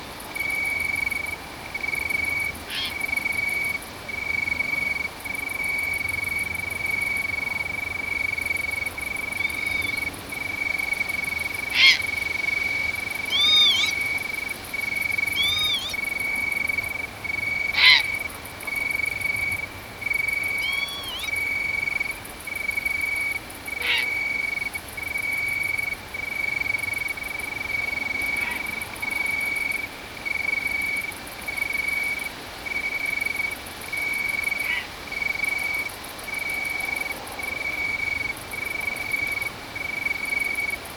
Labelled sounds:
Northern Lapwing (Vanellus vanellus)
- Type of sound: nocturnal flight call
- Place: Davron, Yvelines, Île-de-France, France
- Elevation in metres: 110
- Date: 2021-08-25 03:00